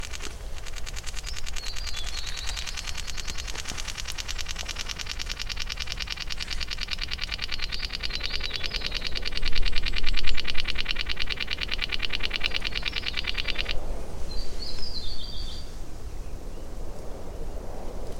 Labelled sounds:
Brown Bush Warbler (Locustella luteoventris)
- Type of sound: song
- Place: Emei Feng, Fujian, China
- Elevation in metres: 950
- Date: 2017-04-28 08:30